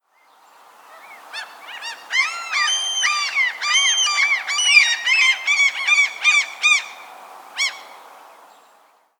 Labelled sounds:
Common Gull (Larus canus)
- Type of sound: song
- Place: Levanger, Levanger, Nord-Trøndelag, Norway
- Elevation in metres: 20
- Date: 2014-06-06 08:30